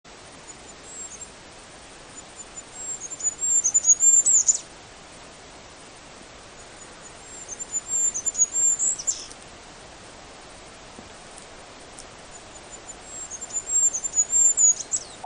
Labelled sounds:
Goldcrest (Regulus regulus)
- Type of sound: song
- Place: Kaduyskiy rayon, Vologodskaya oblast', Russian Federation
- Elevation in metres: 110
- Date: 2007-04-14 13:00